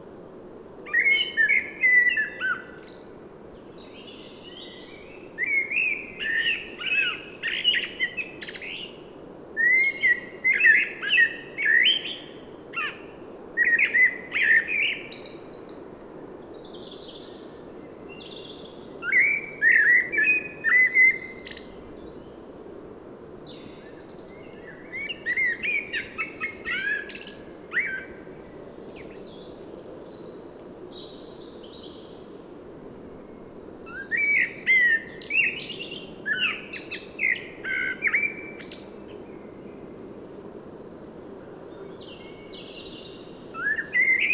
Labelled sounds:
Common Blackbird (Turdus merula)
- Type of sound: song